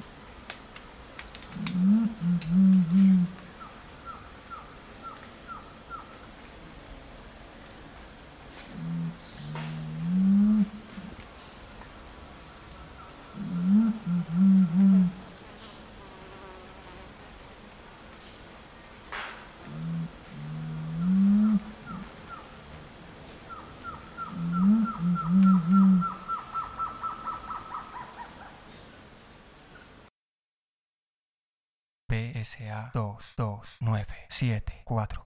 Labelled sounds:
Crestless Curassow (Mitu tomentosum)
- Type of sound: song